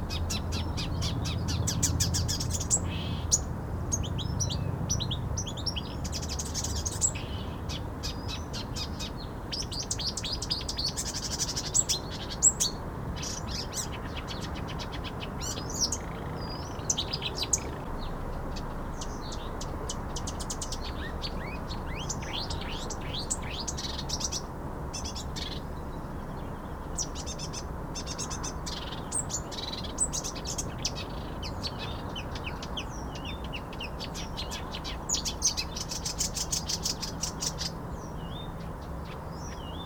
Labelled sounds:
Marsh Warbler (Acrocephalus palustris)
- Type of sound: song